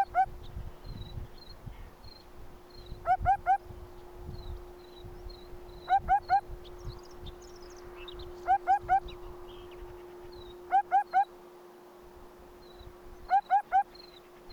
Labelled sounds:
Eurasian Hoopoe (Upupa epops)